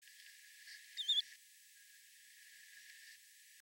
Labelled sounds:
American Golden Plover (Pluvialis dominica)
- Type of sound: flight call
- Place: Parque Nacional da Lagoa do Peixe - Mostardas, Rio Grande do Sul, Brazil
- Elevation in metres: 0
- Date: 2008-10-18 10:40
- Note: frequency filtered because of wind